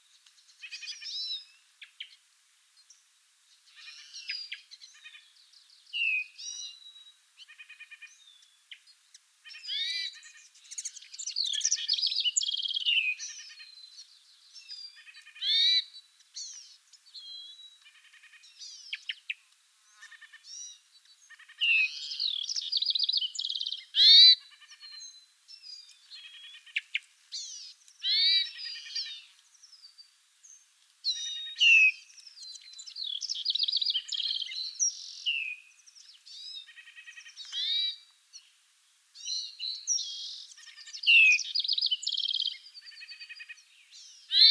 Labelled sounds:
Hermit Thrush (Catharus guttatus)